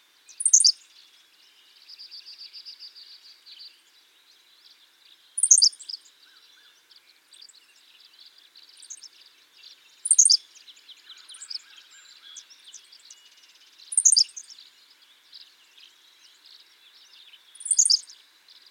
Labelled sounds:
Henslow's Sparrow (Centronyx henslowii)
- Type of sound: song